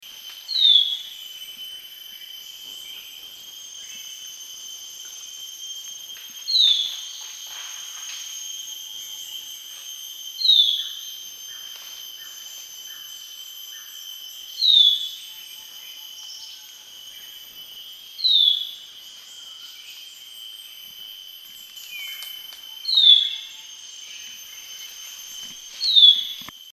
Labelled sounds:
Malayan Black-capped Babbler (Pellorneum nigrocapitatum)
- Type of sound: call
- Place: Way Kambas NP, Lampung, Sumatra, Indonesia
- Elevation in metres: 30
- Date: 2016-07-12 07:41